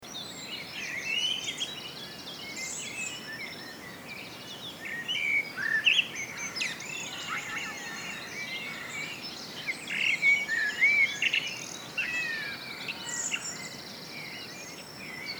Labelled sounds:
Common Blackbird (Turdus merula)
- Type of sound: song
- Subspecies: merula
- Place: Ribble Valley District (near Lancashire), Lancashire, England, United Kingdom
- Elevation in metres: 170
- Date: 2015-06-23 06:30